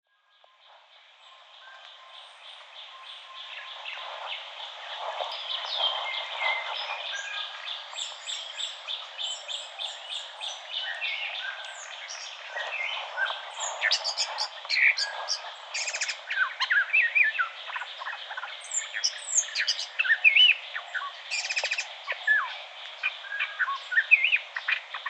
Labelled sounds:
Rüppell's Robin-Chat (Cossypha semirufa)
- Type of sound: song
- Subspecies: intercedens
- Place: Gatwamba Forest, Kenya
- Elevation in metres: 2300
- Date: 2015-11-02 10:40
- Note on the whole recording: Mimicks the following species: Olive Thrush (call, song), Placid Greenbul (call), Cardinal Woodpecker (call), African Hill Babbler (song), White-starred Robin (call?), White-browed Crombec (song), Crowned Hawk-Eagle (song), Yellow-whiskered Greenbul (call?), White-tailed Crested Flycatcher (call). A completely different set of birds compared with the individual recorded in XC289775, only 40m away